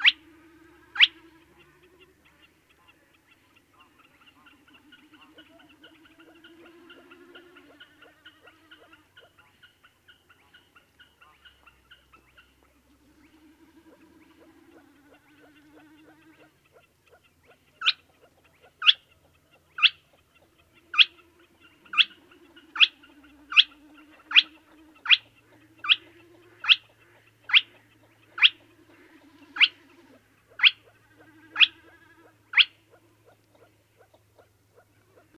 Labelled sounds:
Spotted Crake (Porzana porzana)
- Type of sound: song